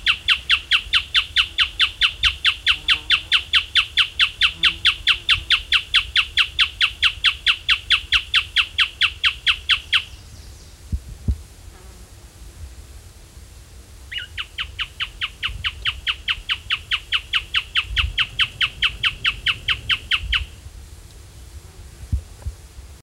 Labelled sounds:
Magdalena Tapaculo (Scytalopus rodriguezi)
- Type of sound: song